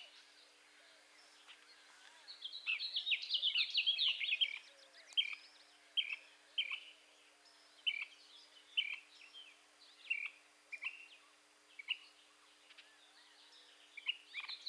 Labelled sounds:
Ash-throated Flycatcher (Myiarchus cinerascens)
- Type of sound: call